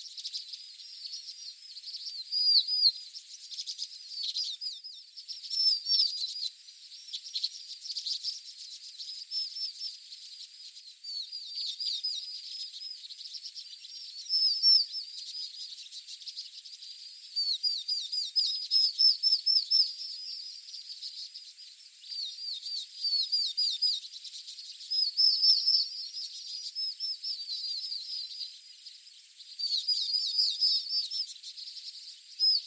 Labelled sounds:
Vinous-throated Parrotbill (Sinosuthora webbiana)
- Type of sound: call